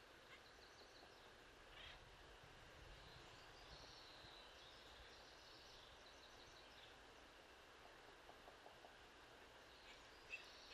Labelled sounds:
Acorn Woodpecker (Melanerpes formicivorus)